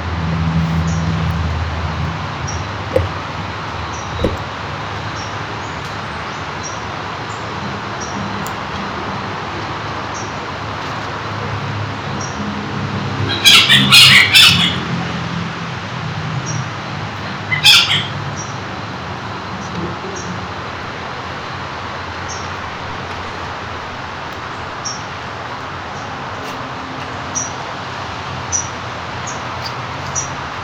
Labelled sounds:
Northern Waterthrush (Parkesia noveboracensis)